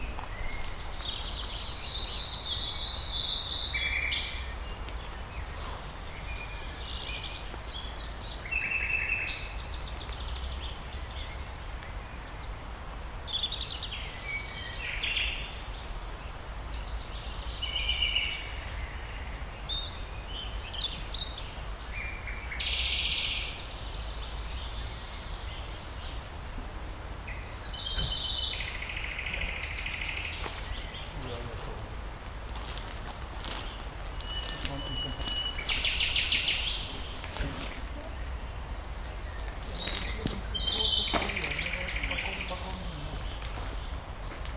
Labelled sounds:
Common Nightingale (Luscinia megarhynchos)
- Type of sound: song
- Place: Nåsten, Uppland, Sweden
- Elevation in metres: 40
- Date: 2021-05-18 09:30